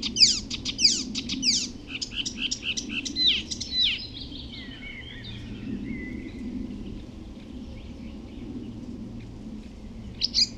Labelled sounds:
Icterine Warbler (Hippolais icterina)
- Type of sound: song